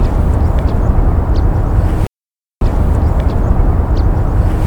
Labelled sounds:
Blyth's Pipit (Anthus godlewskii)
- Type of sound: alarm call, call, flight call
- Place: Alblasserdam, Alblasserdam, Zuid-Holland, Netherlands
- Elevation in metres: 0
- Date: 2015-11-01 09:30
- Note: Recording contains 2x same recording of three calls in flight, bird was coming towards recorder and made a nice fly-by